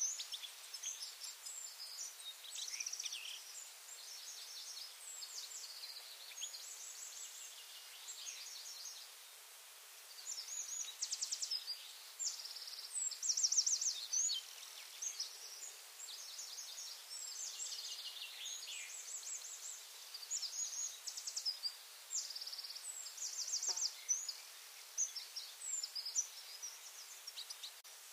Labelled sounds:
European Goldfinch (Carduelis carduelis)